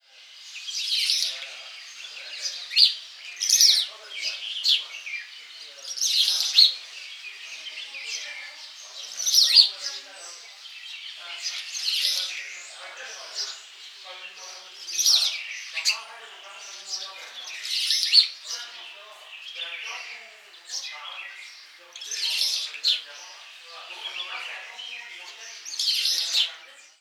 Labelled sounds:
Mascarene Martin (Phedina borbonica)
- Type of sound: call
- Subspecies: borbonica
- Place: Black River Gorges National Park, Rivière Noire District, Mauritius
- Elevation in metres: 100
- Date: 2017-10-02 07:35